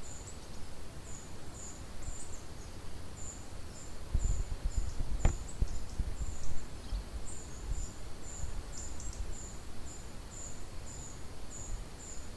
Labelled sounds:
Short-toed Treecreeper (Certhia brachydactyla)
- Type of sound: call